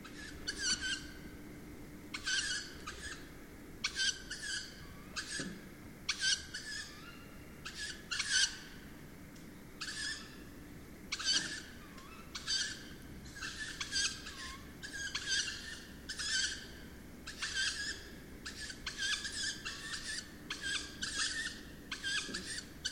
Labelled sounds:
Tawny Owl (Strix aluco)
- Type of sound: begging call
- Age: juvenile
- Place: Vänersborg Municipality, Västra Götalands län, Sweden
- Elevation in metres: 90
- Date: 2020-05-28 23:15